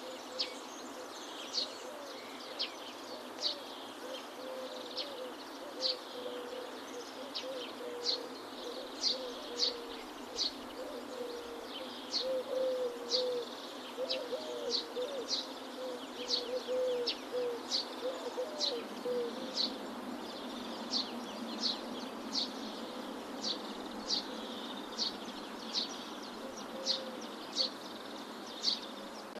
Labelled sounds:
Eurasian Tree Sparrow (Passer montanus)
- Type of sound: song